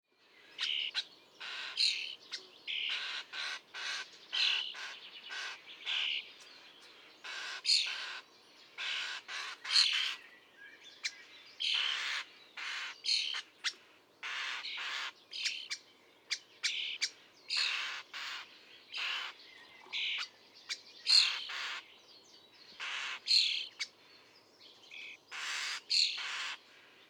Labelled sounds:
Common Starling (Sturnus vulgaris)
- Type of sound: alarm call, begging call, hatchling or nestling
- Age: nestling
- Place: Källedalen, Fröstorp, Tibro, Västergötland, Sweden
- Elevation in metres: 140
- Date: 2019-05-31 06:26
- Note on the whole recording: Adult feeds and alarm nestlings in nestbox